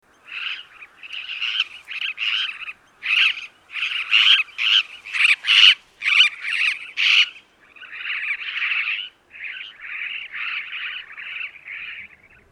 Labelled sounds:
Superb Parrot (Polytelis swainsonii)
- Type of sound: call
- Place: Wanganella area, New South Wales, Australia
- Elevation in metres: 90
- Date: 2016-01-14 18:00
- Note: Calls from a small flock of birds flying through open, dry woodland